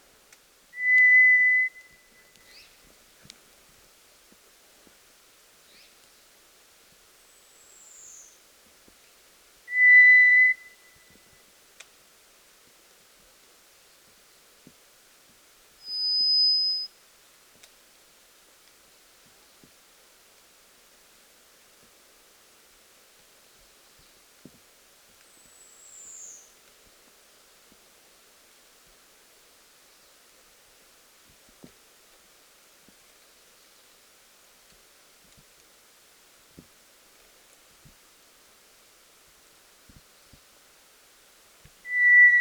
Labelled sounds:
White's Thrush (Zoothera aurea)
- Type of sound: song
- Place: Aksu District, Almaty Region, Kazakhstan
- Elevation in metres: 2100
- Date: 2014-05-21 08:30